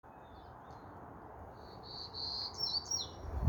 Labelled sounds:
Townsend's Warbler (Setophaga townsendi)
- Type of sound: song
- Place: Leavenworth, Chelan County, Washington, United States
- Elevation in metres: 1200
- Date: 2019-07-13 06:00
- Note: I am hiking through this area and this song is driving me mad. I'm not very familiar with vocalizations of the western US, but it seems like this should be easy to identify. I suspect I am missing something simple. My thoughts are that it sounds like a black-throated warbler of some kind, but I don't know. This is a very common sing high in mixed coniferous forests around here between 2000 and 5000 feet in elevation (or so). I hear variations with two or three introductory buzzy notes, and these are higher or lower than the final whistled notes. Thanks in advance for your help